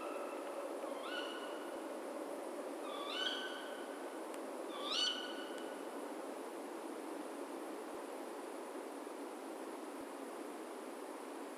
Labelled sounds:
Tawny Owl (Strix aluco)